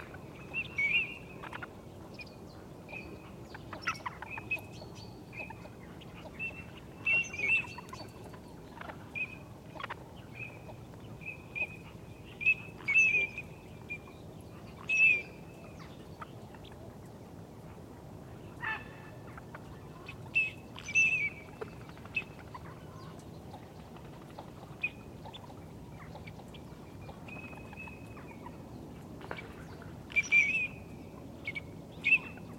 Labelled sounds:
Eurasian Teal (Anas crecca)
- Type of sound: call